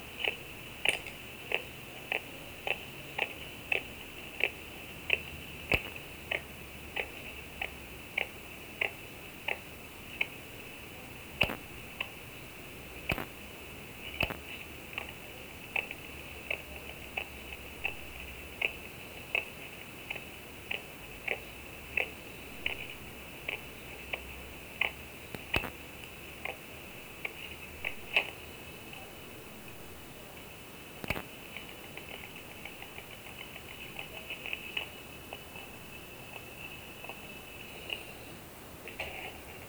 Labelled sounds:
Poecilimon inflatus
- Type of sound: calling song